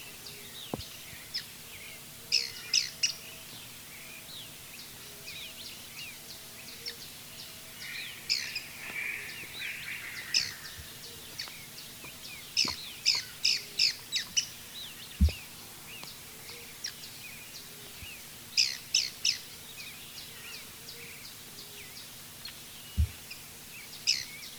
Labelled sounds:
Sclater's Tyrannulet (Phyllomyias sclateri)
- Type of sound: dawn song